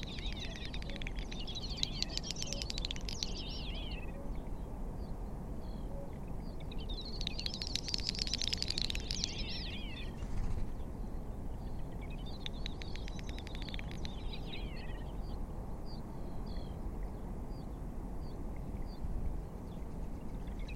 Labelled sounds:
Great Snipe (Gallinago media)